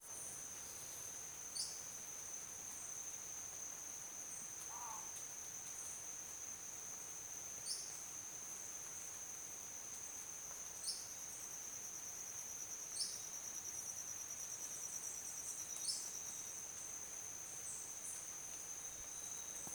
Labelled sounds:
Black-capped Pygmy Tyrant (Myiornis atricapillus)
- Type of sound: song
- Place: Reserva Natural de las Aves El Pangán, Carretera a Barbacoas, Junin, Nariño., Colombia
- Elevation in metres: 750
- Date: 2020-01-12 16:15
- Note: Grabacion realizada con grabadora de voz Sony , en el Sendero de Ingreso a la reserva